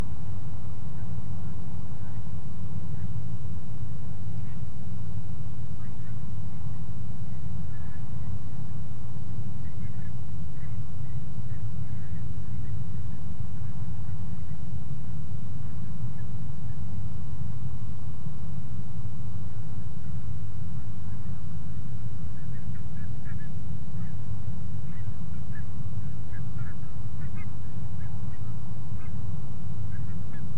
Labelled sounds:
Barnacle Goose (Branta leucopsis)
- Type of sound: flight call
- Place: Tory Island, County Donegal, County Donegal, Ireland
- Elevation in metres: 10
- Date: 2021-10-11 08:00